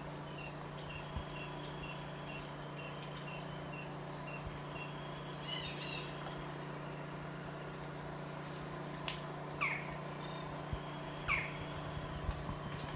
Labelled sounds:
Long-tailed Tapaculo (Scytalopus micropterus)
- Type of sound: call